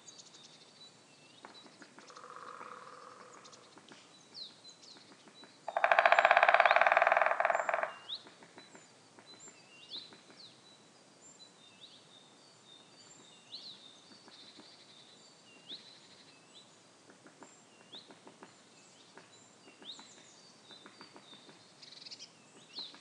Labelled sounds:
White-backed Woodpecker (Dendrocopos leucotos)
- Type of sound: drumming